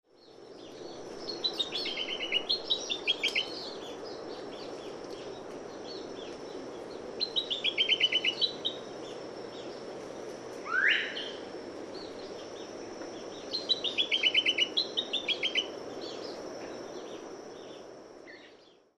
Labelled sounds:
Pacific Robin (Petroica pusilla)
- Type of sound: song
- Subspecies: becki
- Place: Vunisea - Namara Road, Kadavu, Fiji
- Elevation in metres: 100
- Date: 2012-06-28 10:51